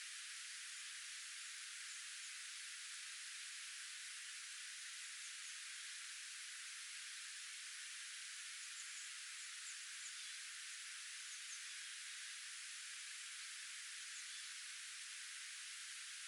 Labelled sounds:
Great Tit (Parus major)
- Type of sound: call